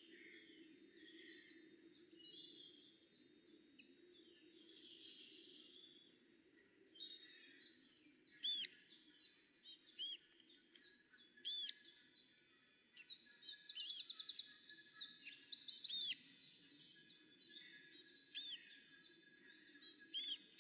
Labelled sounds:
European Crested Tit (Lophophanes cristatus)
- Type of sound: song